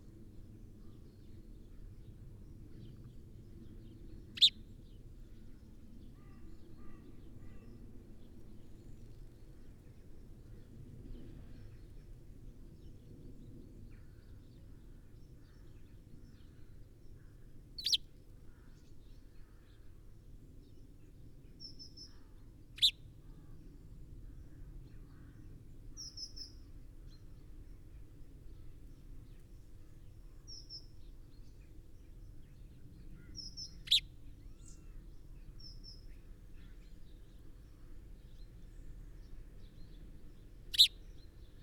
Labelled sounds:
Eurasian Tree Sparrow (Passer montanus)
- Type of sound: call